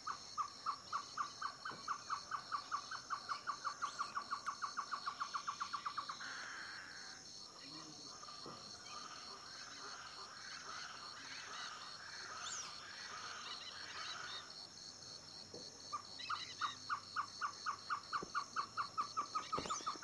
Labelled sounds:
Great Antshrike (Taraba major)
- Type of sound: song